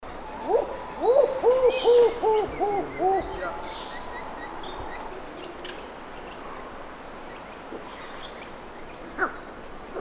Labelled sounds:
Island Imperial Pigeon (Ducula pistrinaria)
- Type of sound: song
- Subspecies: pistrinaria
- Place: near Hambere, Kolombangara, New Georgia Group, Western Province, Solomon Islands
- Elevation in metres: 10
- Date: 2015-09-04 17:23